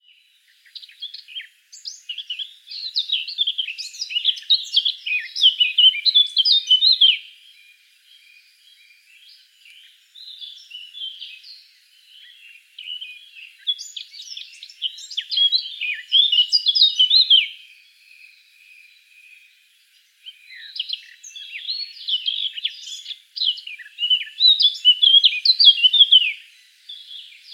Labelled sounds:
Eurasian Blackcap (Sylvia atricapilla)
- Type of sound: song
- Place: Riesewohld, Dithmarschen, Schleswig-Holstein, Germany
- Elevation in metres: 23
- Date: 2011-05-08